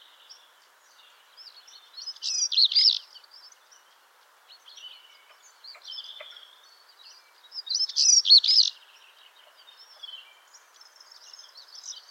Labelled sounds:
European Stonechat (Saxicola rubicola)
- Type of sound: song